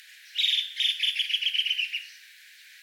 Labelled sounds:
Narrow-billed Woodcreeper (Lepidocolaptes angustirostris)
- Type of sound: song
- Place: Ubajay, Colón Department, Entre Ríos Province, Argentina
- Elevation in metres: 40
- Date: 2023-07-20 09:30